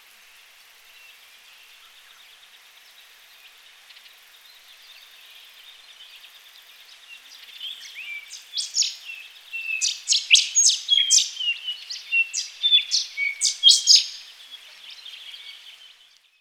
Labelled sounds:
Rufous Songlark (Cincloramphus mathewsi)